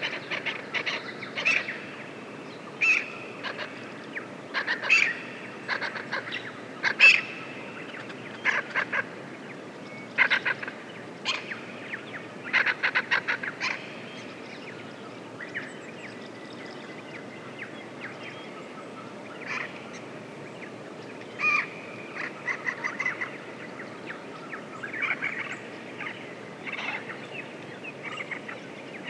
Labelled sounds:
Brown Falcon (Falco berigora)
- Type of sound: call